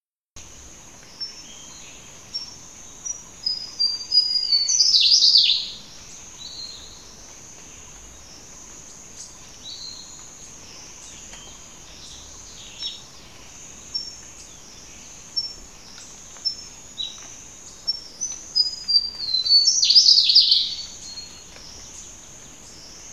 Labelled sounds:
Slaty-bellied Tesia (Tesia olivea)
- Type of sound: song
- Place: Doi Phu Kha National Park (near Tambon Phu Kha), Amphoe Pua, Chang Wat Nan, Thailand
- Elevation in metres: 1200
- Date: 2021-02-21 08:30